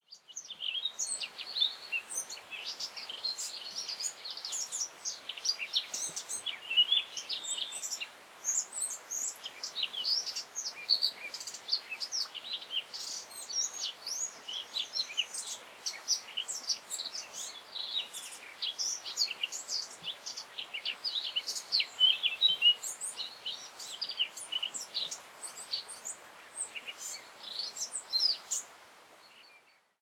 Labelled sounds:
Eurasian Blackcap (Sylvia atricapilla)
- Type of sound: song
- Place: Gémenos, Bouches-du-Rhône, Provence-Alpes-Côte d'Azur, France
- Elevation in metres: 280
- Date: 2015-04-22 13:30